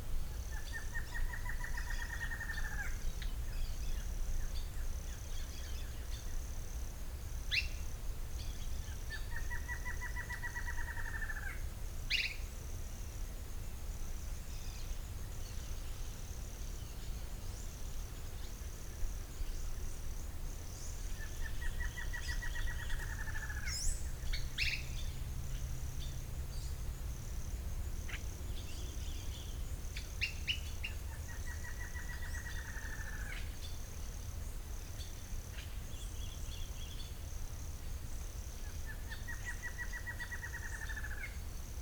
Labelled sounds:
Chestnut-backed Antshrike (Thamnophilus palliatus)
- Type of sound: song